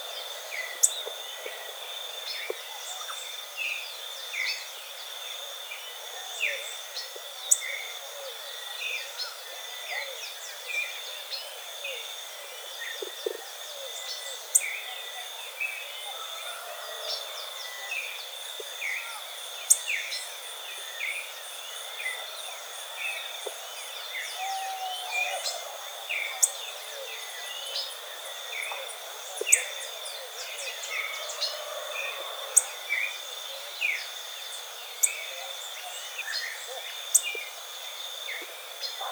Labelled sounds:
Silver-backed Tanager (Stilpnia viridicollis)
- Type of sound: call
- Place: Zumba, Chinchipe, Zamora-Chinchipe, Ecuador
- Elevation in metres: 1200
- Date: 2023-02-11 16:30